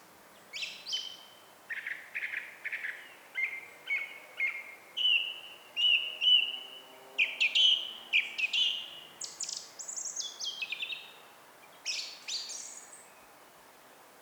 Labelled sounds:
Song Thrush (Turdus philomelos)
- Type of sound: song